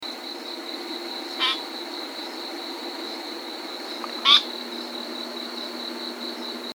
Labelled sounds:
Japanese Paradise Flycatcher (Terpsiphone atrocaudata)
- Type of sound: call
- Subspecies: illex
- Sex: male
- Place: Yuwandake area, Amami Island, Japan
- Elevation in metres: 550
- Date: 2013-06-16 10:04
- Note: Same male as XC155992